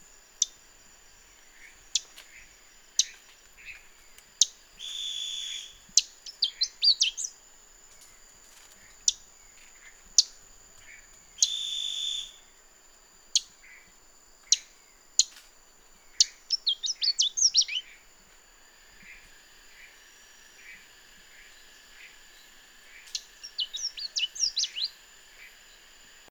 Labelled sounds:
Canada Warbler (Cardellina canadensis)